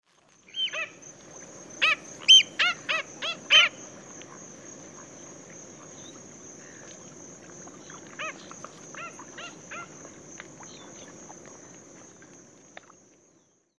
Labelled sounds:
Pied Stilt (Himantopus leucocephalus)
- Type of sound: call
- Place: Mangrove Bay, Cape Range National Park, Western Australia, Australia
- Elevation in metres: 0
- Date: 2012-05-19 17:25
- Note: Small flock passing overhead, flying along shore at low tide. Recording equipment: Telinga Pro 7 Stereo Dat mic, sound devices 702